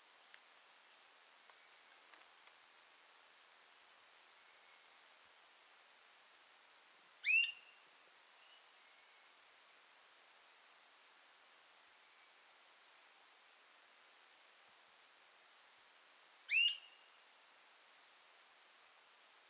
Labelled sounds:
Nutting's Flycatcher (Myiarchus nuttingi)
- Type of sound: call